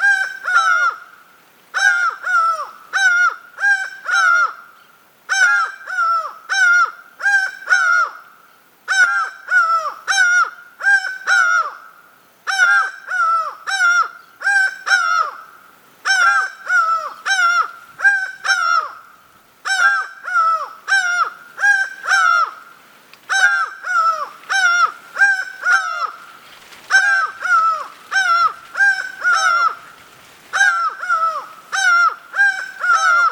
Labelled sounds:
Laughing Falcon (Herpetotheres cachinnans)
- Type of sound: song